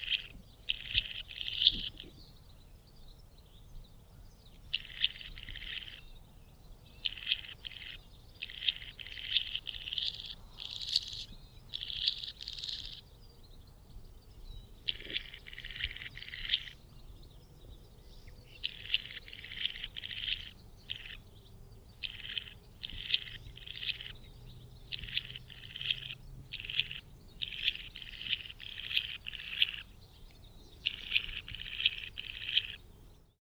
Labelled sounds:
Restless Flycatcher (Myiagra inquieta)
- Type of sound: call